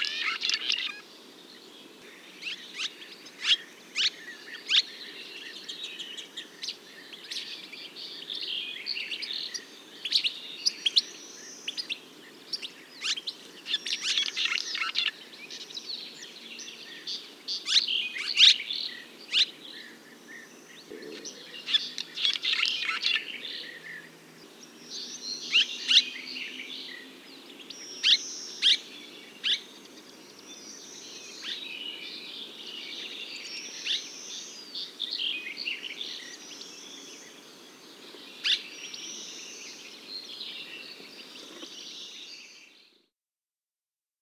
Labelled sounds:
Red-rumped Swallow (Cecropis daurica)
- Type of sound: call